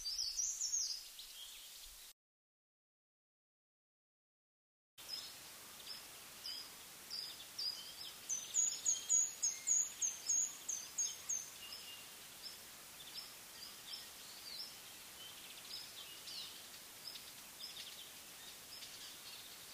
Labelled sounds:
Short-toed Treecreeper (Certhia brachydactyla)